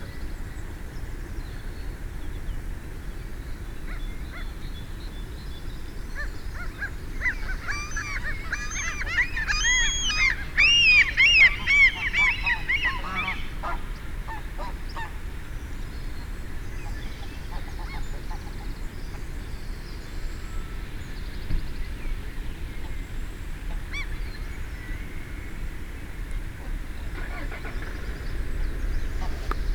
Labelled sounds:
Greylag Goose (Anser anser)
- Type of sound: call